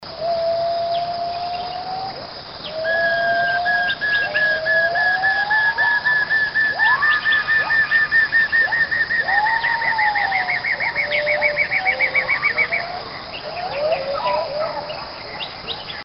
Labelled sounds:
Black-and-yellow Broadbill (Eurylaimus ochromalus)
- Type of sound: song
- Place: Koto Parik Gadang Diateh, South Solok Regency, West Sumatra, Indonesia
- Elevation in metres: 1200
- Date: 2019-08-12 07:30